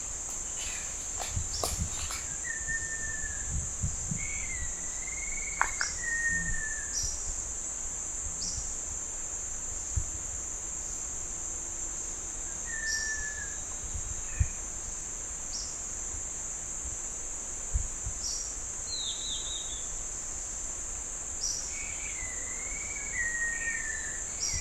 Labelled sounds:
Cinnamon Attila (Attila cinnamomeus)
- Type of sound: song
- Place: Manacapuru, Amazonas, Brazil
- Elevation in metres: 20
- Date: 2016-10-23 07:00